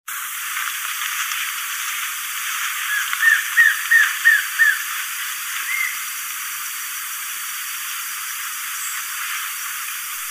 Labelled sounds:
White-bearded Antshrike (Biatas nigropectus)
- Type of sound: song
- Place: Sendero Malvinas Argentinas, Seccional Uruzú, Parque Provincial Uruguaí, Andresito, Misiones, Argentina
- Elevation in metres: 260
- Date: 2008-04-18